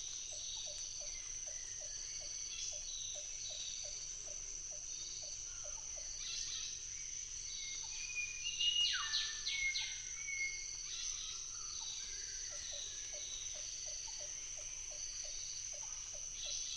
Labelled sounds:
Sooty-capped Babbler (Malacopteron affine)
- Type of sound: song